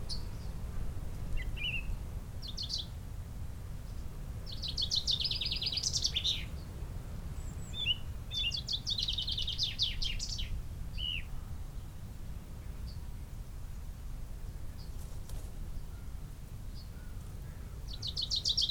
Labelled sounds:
Common Chaffinch (Fringilla coelebs)
- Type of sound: song